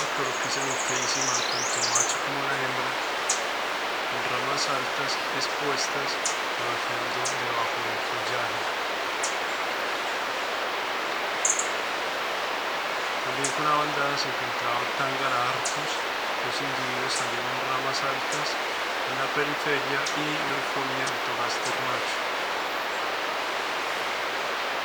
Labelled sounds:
Ashy-throated Bush Tanager (Chlorospingus canigularis)
- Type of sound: call